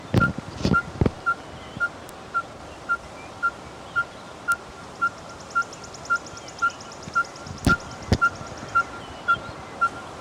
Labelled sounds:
Yellow-fronted Tinkerbird (Pogoniulus chrysoconus)
- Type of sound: call
- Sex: male
- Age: adult
- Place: Paardeplaats, Lydenburg, Mpumalanga, South Africa
- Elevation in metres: 1900
- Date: 1989-10-10 09:30